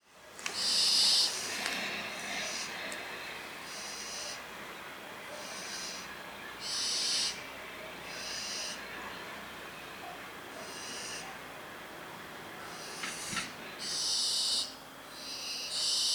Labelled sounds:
Western Barn Owl (Tyto alba)
- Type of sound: begging call, call
- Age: nestling
- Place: Luz de Tavira (near Luz (Luz de Tavira)), Tavira, Faro, Portugal
- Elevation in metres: 40
- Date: 2023-02-15 19:20